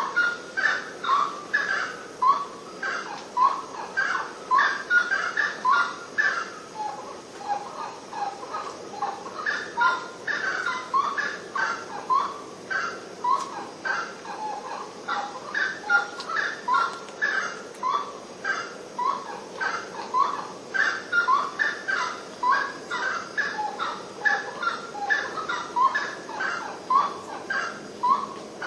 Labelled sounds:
Grey-cowled Wood Rail (Aramides cajaneus)
- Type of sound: song